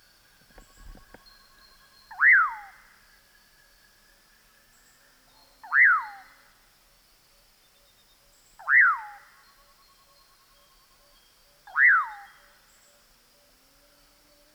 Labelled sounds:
Pauraque (Nyctidromus albicollis)
- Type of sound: call, song, subsong
- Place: Extrema, Bolivia
- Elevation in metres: 260
- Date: 2022-09-24 5:35
- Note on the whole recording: Natural song, In heavily logged terra firme / riverine forest close at small stream